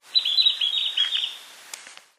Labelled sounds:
Chin Hills Wren-Babbler (Spelaeornis oatesi)
- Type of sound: song
- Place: Mount Victoria, Myanmar
- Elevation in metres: 2800
- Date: 2012-12-08 17:00